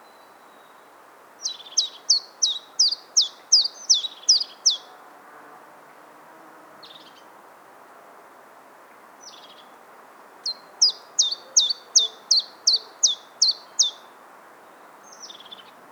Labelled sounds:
Common Chiffchaff (Phylloscopus collybita)
- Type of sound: song